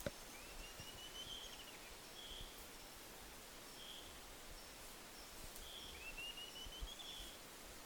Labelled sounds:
Ocellated Antbird (Phaenostictus mcleannani)
- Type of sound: song
- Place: TCU Research Station, Costa Rica
- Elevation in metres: 700
- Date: 2011-03-18 10:15